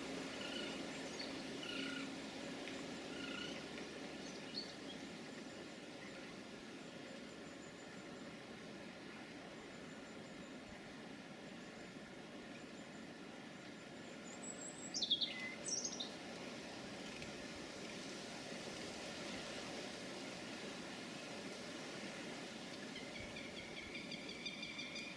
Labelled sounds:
Northern Goshawk (Accipiter gentilis)
- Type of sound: call